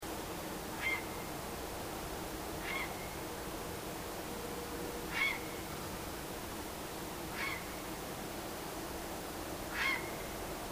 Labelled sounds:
Grey Heron (Ardea cinerea)
- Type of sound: nocturnal flight call
- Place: Esparreguera, Baix Llobregat, Catalunya, Spain
- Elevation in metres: 240
- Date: 2020-09-02 02:40